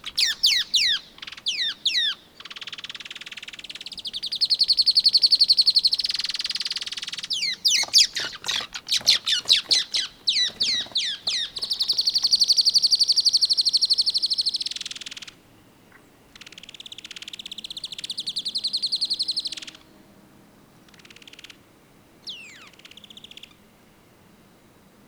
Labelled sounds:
Long-tailed Cinclodes (Cinclodes pabsti)
- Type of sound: song